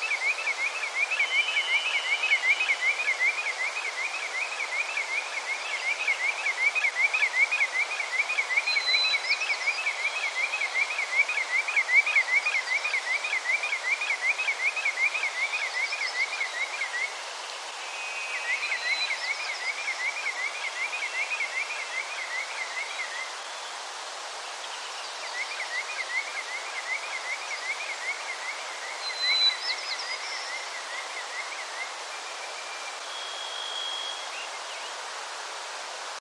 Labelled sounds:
Greater Yellowlegs (Tringa melanoleuca)
- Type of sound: song